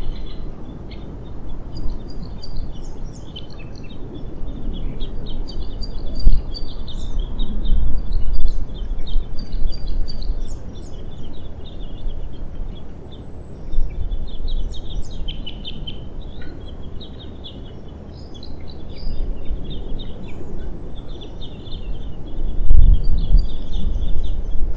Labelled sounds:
Parrot Crossbill (Loxia pytyopsittacus)